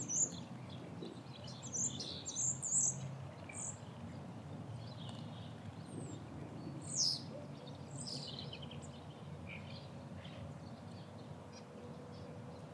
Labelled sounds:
Common Starling (Sturnus vulgaris)